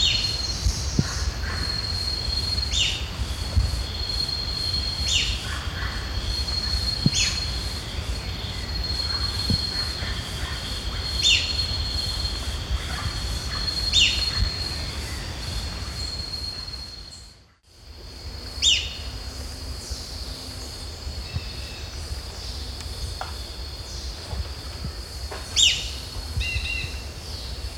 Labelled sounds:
Yellow-throated Spadebill (Platyrinchus flavigularis)
- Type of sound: call